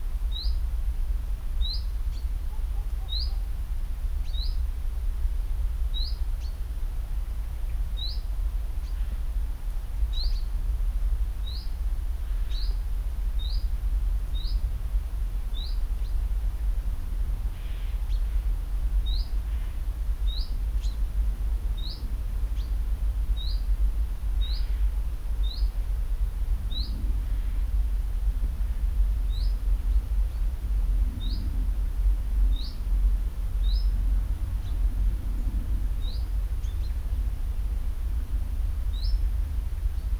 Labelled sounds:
Common Chiffchaff (Phylloscopus collybita)
- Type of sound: call